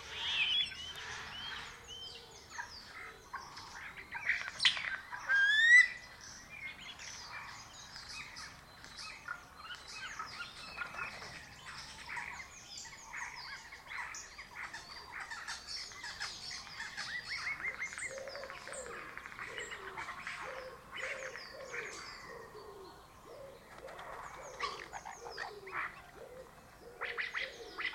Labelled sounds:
Common Starling (Sturnus vulgaris)
- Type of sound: song